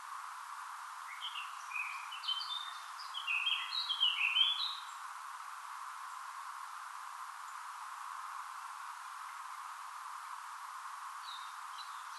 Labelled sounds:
Eurasian Blackcap (Sylvia atricapilla)
- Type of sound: song